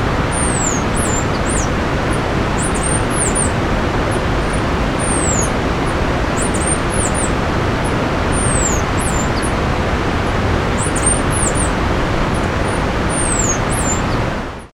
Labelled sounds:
White-browed Brushfinch (Arremon torquatus)
- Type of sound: song